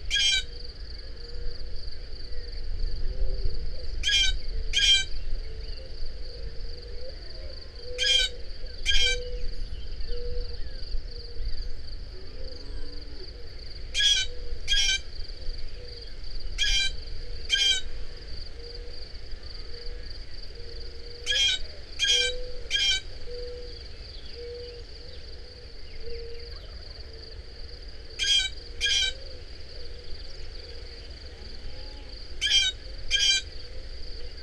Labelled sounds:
Blue Jay (Cyanocitta cristata)
- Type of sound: call